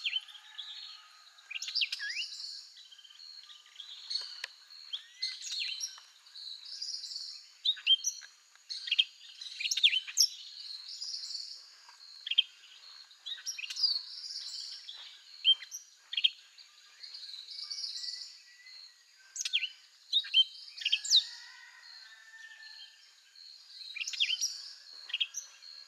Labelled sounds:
Hooded Oriole (Icterus cucullatus)
- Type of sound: dawn song